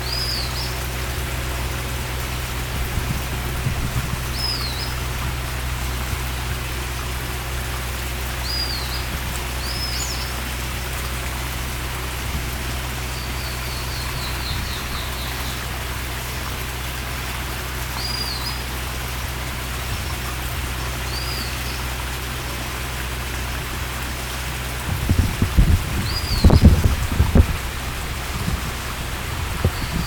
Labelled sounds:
Rufous-thighed Kite (Harpagus diodon)
- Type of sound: song
- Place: Parque Estadual dos Três Picos, State of Rio de Janeiro, Brazil
- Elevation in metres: 400
- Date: 2022-01-25 13:05